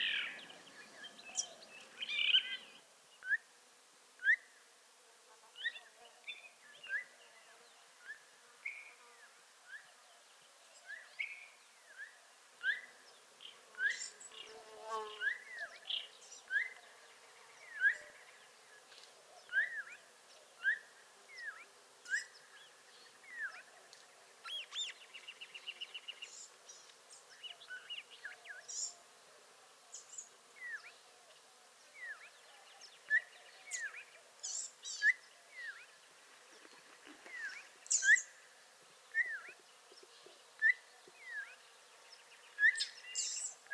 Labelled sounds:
Phainopepla (Phainopepla nitens)